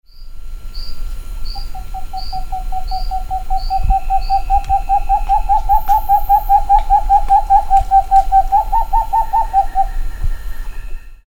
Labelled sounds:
Rufescent Screech Owl (Megascops ingens)
- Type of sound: song
- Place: Abra Patricia, Amazonas, Peru
- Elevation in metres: 2000
- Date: 2010-11-26 22:45
- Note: After playback. Seen, but ID not certain - anyone confirm?